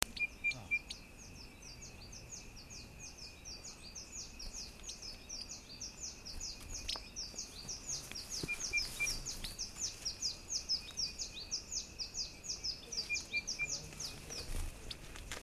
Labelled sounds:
Yellow-crowned Whitestart (Myioborus flavivertex)
- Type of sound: song
- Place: RNA El Dorado, Sierra de Santa Marta, Magdalena, Colombia
- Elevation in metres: 2200